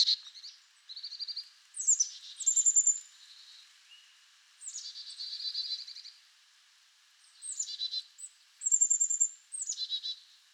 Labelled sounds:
Carolina Chickadee (Poecile carolinensis)
- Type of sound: alarm call